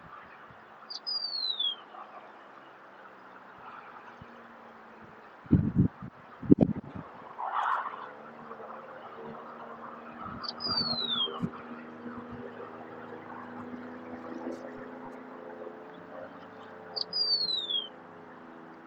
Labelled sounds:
White-tailed Nightjar (Hydropsalis cayennensis)
- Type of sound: song
- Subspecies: aperta
- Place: 8 kms north of Salinas, Imbabura, Ecuador
- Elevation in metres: 1560
- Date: 2011-05-01 18:20